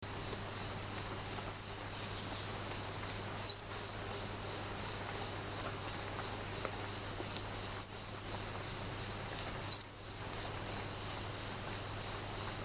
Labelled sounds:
Pygmy Cupwing (Pnoepyga pusilla)
- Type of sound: song
- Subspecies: harterti
- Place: Telecom loop. Fraser's Hill (Bukit Fraser), Pahang, Malaysia
- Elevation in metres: 1300
- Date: 2017-11-08 09:00